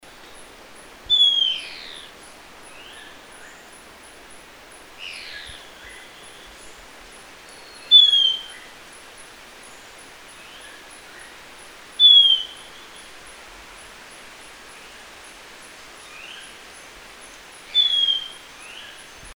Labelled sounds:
Tawny-faced Gnatwren (Microbates cinereiventris)
- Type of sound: call
- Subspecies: semitorquatus
- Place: Altos del Torreón, Altos de Cerro Azul, Panama
- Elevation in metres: 800
- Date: 2015-05-23 12:00